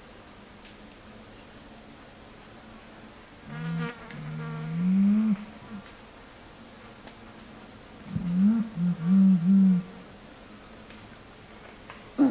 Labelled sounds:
Crestless Curassow (Mitu tomentosum)
- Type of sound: song